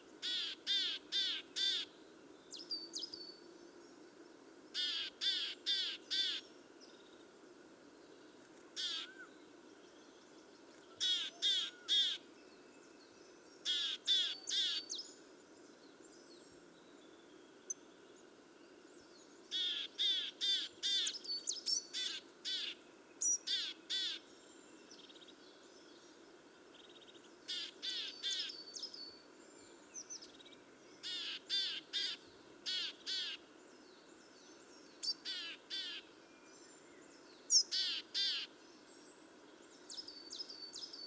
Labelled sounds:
Willow Tit (Poecile montanus)
- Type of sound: call